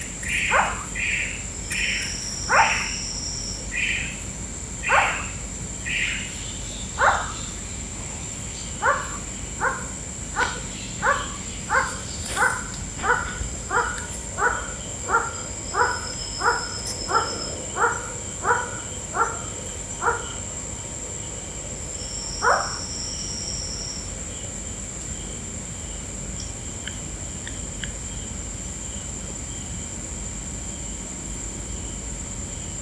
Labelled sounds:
Indian Scops Owl (Otus bakkamoena)
- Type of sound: call
- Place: IIT Madras, Chennai, Tamil Nadu, India
- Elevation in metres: 10
- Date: 2016-01-19 02:17